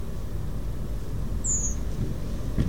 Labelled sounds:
Redwing (Turdus iliacus)
- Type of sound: flight call, nocturnal flight call
- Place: Great Britain (near Hunmanby), North Yorkshire, England, United Kingdom
- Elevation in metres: 60
- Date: 2021-03-24 04:00